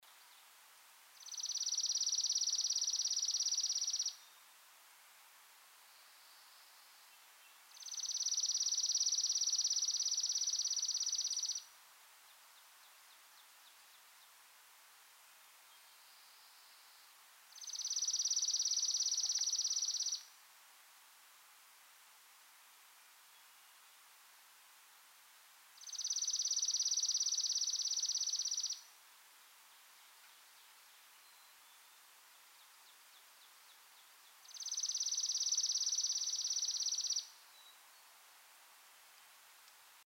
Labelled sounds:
Chipping Sparrow (Spizella passerina)
- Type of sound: song
- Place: Wilber Township (near Oscoda Township), Iosco County, Michigan, United States
- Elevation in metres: 240
- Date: 2016-05-22 10:30
- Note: Editing: High-pass filter, cutoff frequency 1kHz, some amplification Equipment: Olympus WS-822 digital recorder with Audio-technica ATR 6550 shotgun